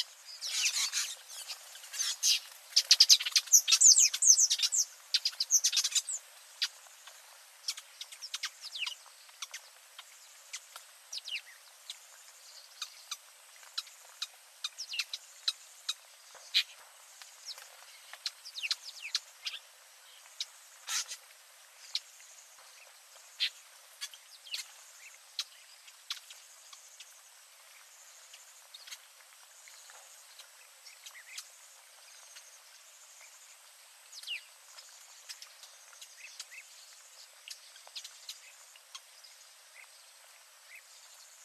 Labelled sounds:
Black-headed Weaver (Ploceus melanocephalus)